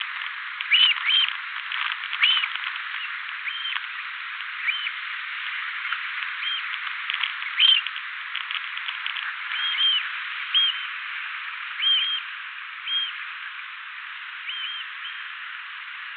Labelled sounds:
Eurasian Oystercatcher (Haematopus ostralegus)
- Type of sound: call
- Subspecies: ostralegus
- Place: Kerry, County Kerry, Ireland
- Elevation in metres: 0
- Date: 2016-08-27 15:30
- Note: calls given by flock just flushed from beach